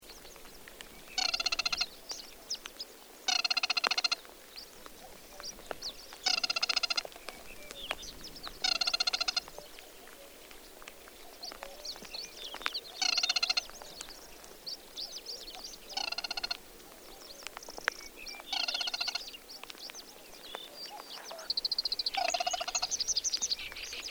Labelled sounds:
Band-bellied Crake (Zapornia paykullii)
- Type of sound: call
- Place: Arkharinskiy rayon, Amurskaya oblast', Russian Federation
- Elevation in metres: 130
- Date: 2015-05-31 15:00